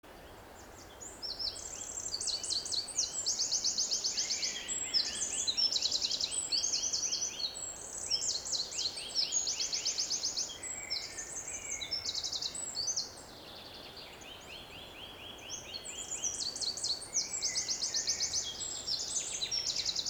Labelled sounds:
Eurasian Wren (Troglodytes troglodytes)
- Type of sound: song
- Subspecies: hyrcanus
- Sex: male
- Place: Lerik, Ardabil Province, Azerbaijan
- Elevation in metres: 1500
- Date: 2019-04-05 11:00